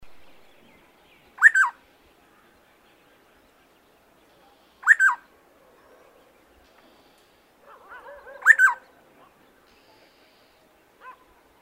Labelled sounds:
Rusty-cheeked Scimitar Babbler (Erythrogenys erythrogenys)
- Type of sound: song
- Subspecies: ferrugilatus
- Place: Wangdue Phodrang, Wangdue Phodrang, Bhutan
- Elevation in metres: 1200
- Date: 2012-11-08 08:00
- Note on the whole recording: Bird singing from the edge of a bush line in a ditch